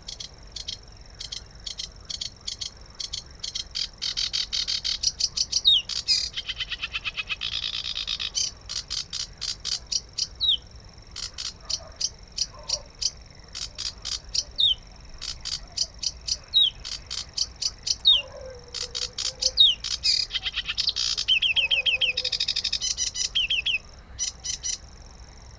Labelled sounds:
Sedge Warbler (Acrocephalus schoenobaenus)
- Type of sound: song